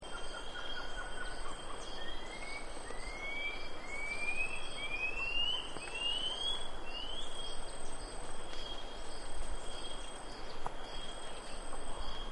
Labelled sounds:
Red-throated Piping Guan (Pipile cujubi)
- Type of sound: song
- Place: Cristalino Jungle Lodge, MT, Brazil
- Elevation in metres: 260
- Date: 2011-09-18 08:43
- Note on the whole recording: Ever-rising notes, from a bird ~25m up in canopy. Terra firme forest